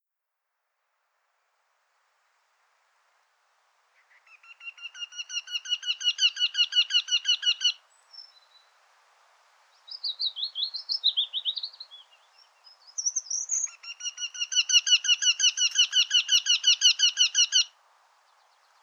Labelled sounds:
Eurasian Wryneck (Jynx torquilla)
- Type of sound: song
- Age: adult
- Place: Arnhem, Arnhem, Gelderland, Netherlands
- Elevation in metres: 80
- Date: 2016-05-03 15:02